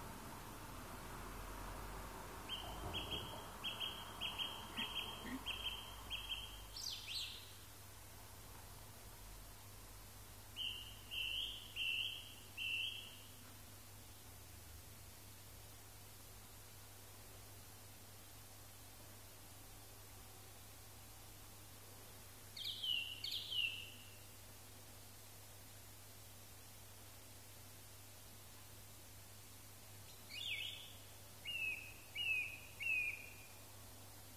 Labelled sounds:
Song Thrush (Turdus philomelos)
- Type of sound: song